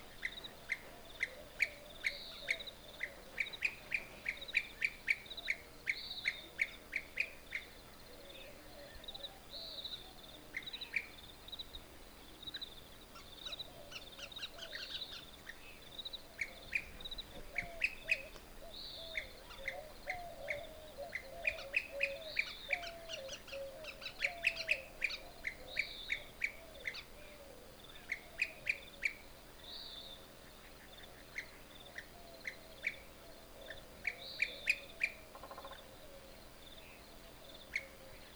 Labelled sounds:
Brown-crested Flycatcher (Myiarchus tyrannulus)
- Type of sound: call